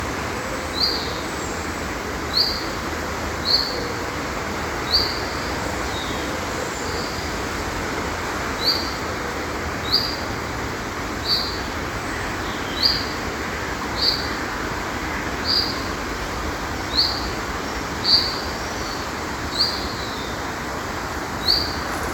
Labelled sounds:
Common Chaffinch (Fringilla coelebs)
- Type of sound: call
- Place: Fort 2 (near Wommelgem), Antwerpen, Vlaams Gewest, Belgium
- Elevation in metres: 10
- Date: 2020-05-07